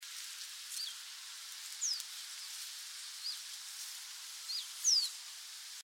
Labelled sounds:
Common Chiffchaff (Phylloscopus collybita)
- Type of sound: call
- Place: Odstojniki ZCh Police, zachodniopomorskie, Poland
- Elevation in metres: 0
- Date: 2023-11-10 11:30